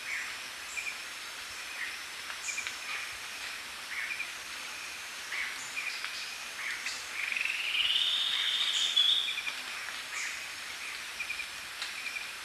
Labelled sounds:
Trilling Gnatwren (Ramphocaenus melanurus)